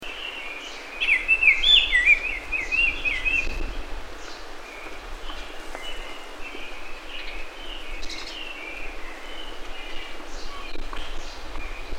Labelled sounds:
Baltimore Oriole (Icterus galbula)
- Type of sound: song
- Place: Fishing Lake, Leslie Beach, SK, Canada
- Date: 2013-05-28 13:49